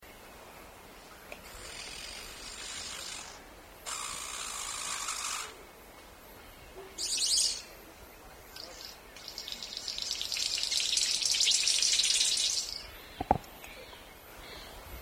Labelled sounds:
King of Saxony Bird-of-paradise (Pteridophora alberti)
- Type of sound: song
- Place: "Ambua Lodge" area, Southern Highlands Province, Papua New Guinea
- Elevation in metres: 2440
- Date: 1996-08-12 18:30
- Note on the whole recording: Reference: NG5: 18:00-20:10